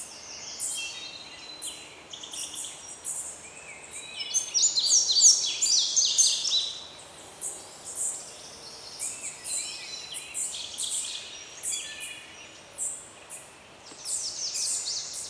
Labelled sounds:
Indigo Bunting (Passerina cyanea)
- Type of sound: song